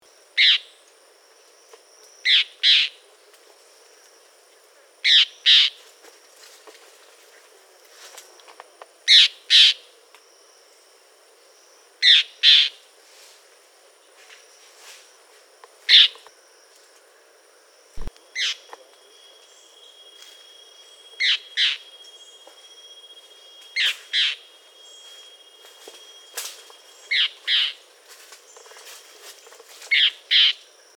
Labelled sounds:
Striated Antbird (Drymophila devillei)
- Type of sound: call
- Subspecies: subochracea
- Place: Cristalino Jungle Lodge, MT, Brazil
- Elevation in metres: 250
- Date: 2009-09-20 11:40